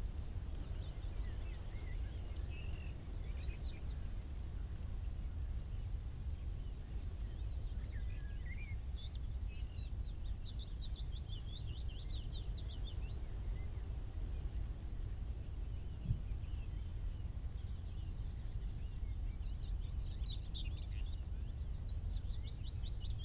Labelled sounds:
Common Whitethroat (Curruca communis)